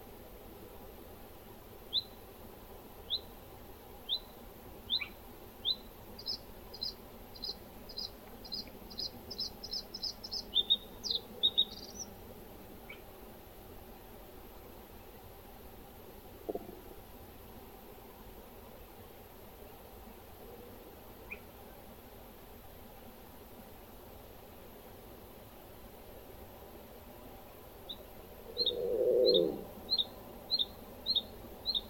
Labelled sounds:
Bluethroat (Luscinia svecica)
- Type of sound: song